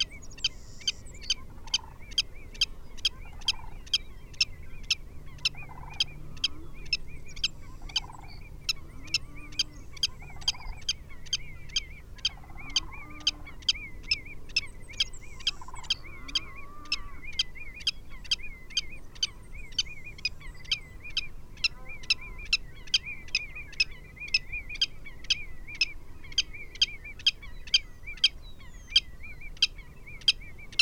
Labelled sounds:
Willet (Tringa semipalmata)